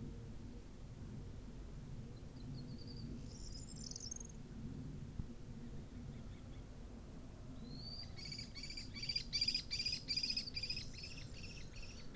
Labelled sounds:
Common Kestrel (Falco tinnunculus)
- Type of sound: call